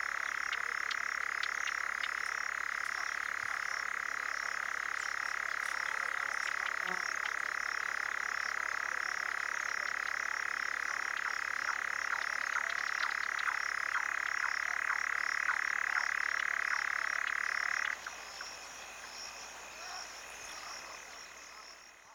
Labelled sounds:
Long-tailed Nightjar (Caprimulgus climacurus)
- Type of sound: song